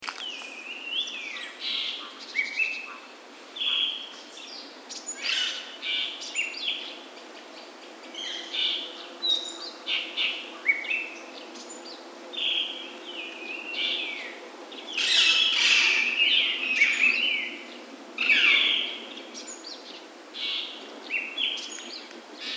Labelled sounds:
White-bellied Drongo (Dicrurus caerulescens)
- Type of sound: song
- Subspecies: caerulescens
- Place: Melghat Tiger Reserve, Maharashtra, India
- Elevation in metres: 650
- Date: 2013-02-01 07:30
- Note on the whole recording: This particular bird not seen, but others seen and heard in the vicinity